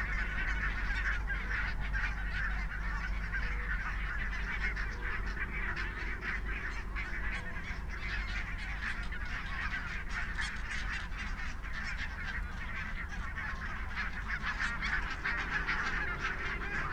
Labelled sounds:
Barnacle Goose (Branta leucopsis)